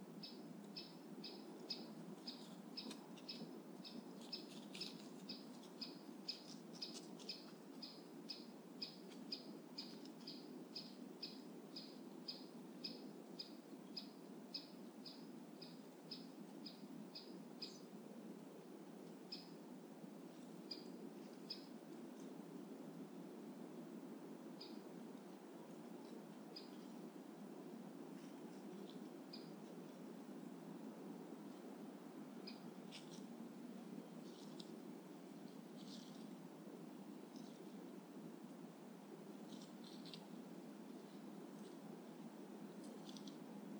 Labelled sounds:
Great Spotted Woodpecker (Dendrocopos major)
- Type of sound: alarm call